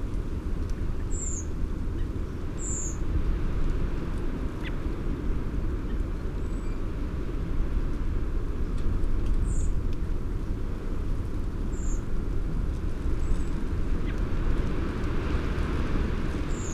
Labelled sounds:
Redwing (Turdus iliacus)
- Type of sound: call